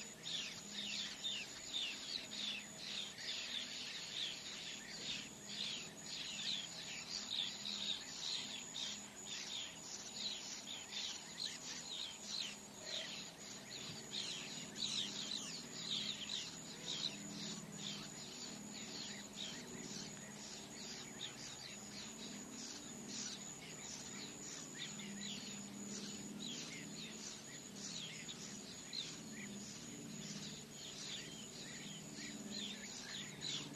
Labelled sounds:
Whiskered Tern (Chlidonias hybrida)